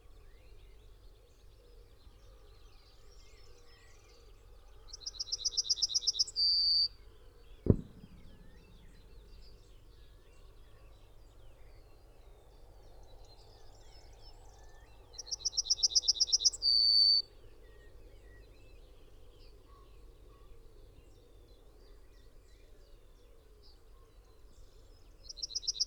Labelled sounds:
Yellowhammer (Emberiza citrinella)
- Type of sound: song